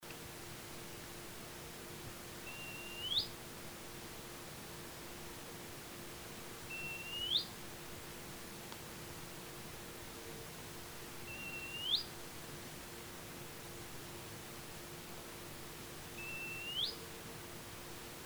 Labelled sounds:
Loja Tyrannulet (Zimmerius flavidifrons)
- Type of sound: call
- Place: El Oro: between Zaruma and Loja, 1960 m, Ecuador
- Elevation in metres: 1960
- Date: 2010-08-05 10:00